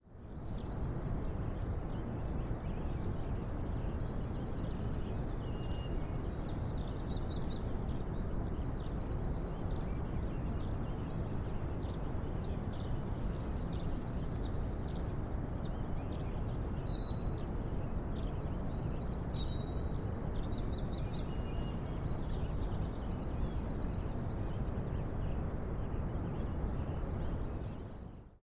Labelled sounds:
Brown-headed Cowbird (Molothrus ater)
- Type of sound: song
- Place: West Glacier, Flathead County, Montana, United States
- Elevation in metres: 1100
- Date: 2017-07-15 07:00
- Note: Recorded in Glacier National Park in July 2017 as part of a dawn chorus. What is the melodic songbird? Thanks!